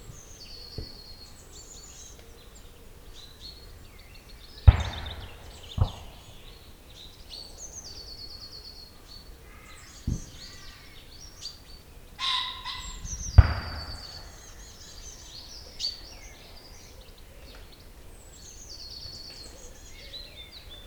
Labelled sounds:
Great Spotted Woodpecker (Dendrocopos major)